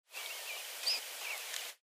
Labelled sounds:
Common Chiffchaff (Phylloscopus collybita)
- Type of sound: call
- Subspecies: tristis
- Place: Oman Barr al Hikman, Oman
- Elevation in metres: 0
- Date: 2012-12-08 16:20